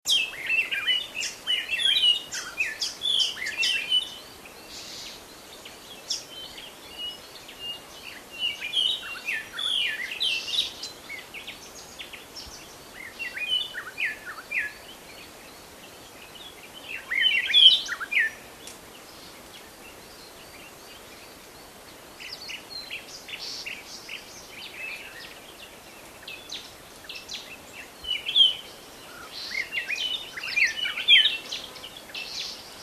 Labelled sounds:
Rüppell's Robin-Chat (Cossypha semirufa)
- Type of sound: song
- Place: Gigiri, Nairobi, Kenya
- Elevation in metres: 1666
- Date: 2012-01-17
- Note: Grey-capped Warbler